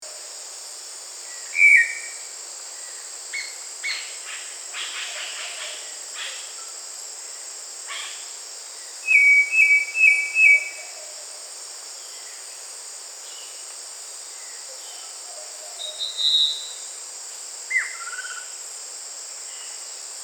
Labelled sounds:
Lawrence's Thrush (Turdus lawrencii)
- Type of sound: song
- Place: Ecuador Yasuní Research Station, Parque Nacional Yasuní, Orellana, Ecuador
- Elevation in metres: 280
- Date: 2008-01-07 17:00